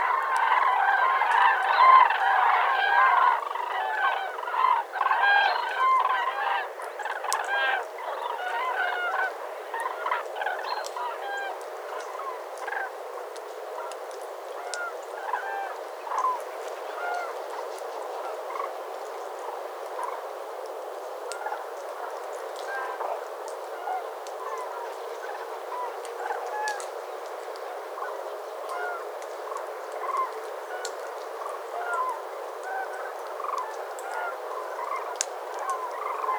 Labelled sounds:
Common Crane (Grus grus)
- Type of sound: flight call